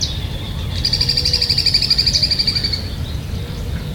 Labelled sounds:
Checkered Woodpecker (Veniliornis mixtus)
- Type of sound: song
- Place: Victoria, Entre Ríos, Argentina
- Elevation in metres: 10
- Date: 2018-10-15 08:00